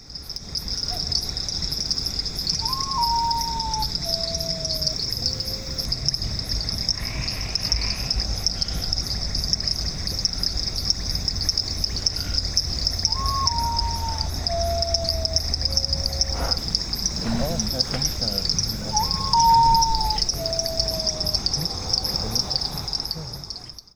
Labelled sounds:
Common Potoo (Nyctibius griseus)
- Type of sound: song
- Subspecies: griseus
- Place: Zanderij, Zuid, Para, Suriname
- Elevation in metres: 20
- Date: 2023-02-16 22:00